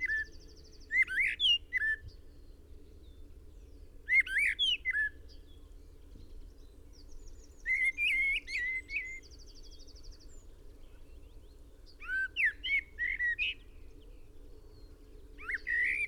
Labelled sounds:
Common Blackbird (Turdus merula)
- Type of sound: song